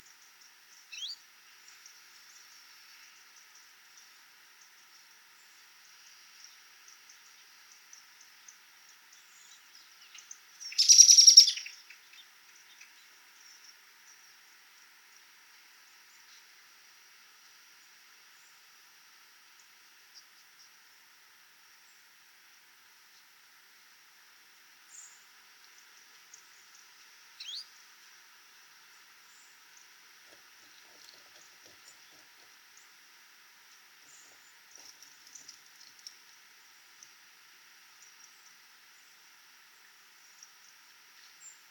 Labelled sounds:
Common Rosefinch (Carpodacus erythrinus)
- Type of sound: call, flight call
- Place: Île-de-Sein, Finistère, Bretagne, France
- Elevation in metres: 0
- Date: 2021-10-01 09:00